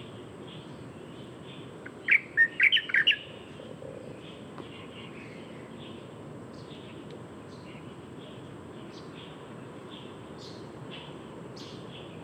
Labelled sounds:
Light-vented Bulbul (Pycnonotus sinensis)